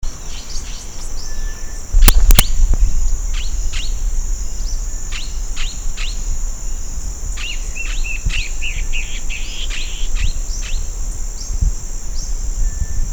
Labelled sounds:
Blue-headed Parrot (Pionus menstruus)
- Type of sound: flight call
- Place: Ramal Seringal Cachoeira, Xapuri, Acre, Brazil
- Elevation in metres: 260
- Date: 2013-06-22 09:00